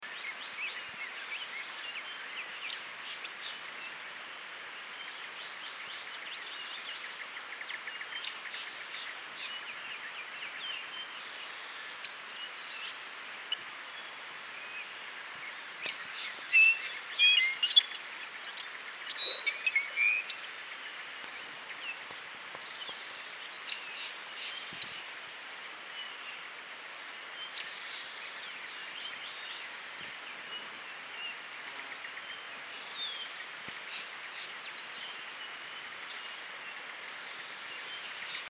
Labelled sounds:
Sharpe's Starling (Poeoptera sharpii)
- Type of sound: call, song
- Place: Magamba Forest, Mazumbai Forest Reserve, Tanga, Tanzania
- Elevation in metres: 1700
- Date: 2017-10-23 15:32